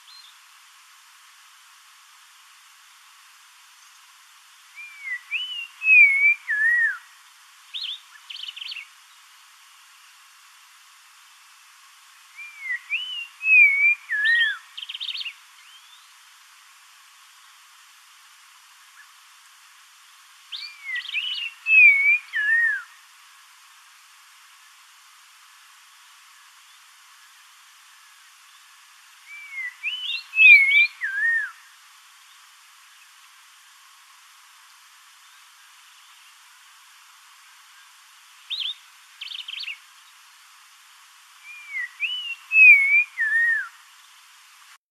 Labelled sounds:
Black-crowned Tchagra (Tchagra senegalus)
- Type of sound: song